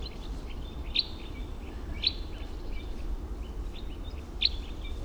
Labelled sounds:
Red Crossbill (Loxia curvirostra)
- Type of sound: flight call
- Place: Arrondissement d'Argentan (near Champsecret), Orne, Normandy, France
- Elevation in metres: 260
- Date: 2023-12-08 11:43